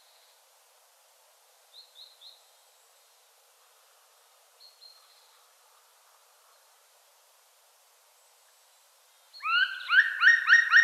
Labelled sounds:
Black Woodpecker (Dryocopus martius)
- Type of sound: call